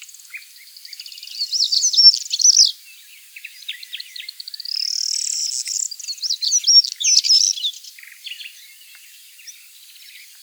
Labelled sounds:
European Stonechat (Saxicola rubicola)
- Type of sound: song
- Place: Montaud, Hérault, Occitanie, France
- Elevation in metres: 120
- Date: 2017-05-27 19:00